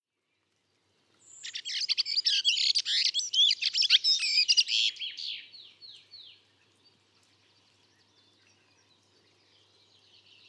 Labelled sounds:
Redwing (Turdus iliacus)
- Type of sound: song
- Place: RC-flygfältet, Vännäs Municipality, Västerbottens län, Sweden
- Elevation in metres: 80
- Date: 2022-05-29 07:00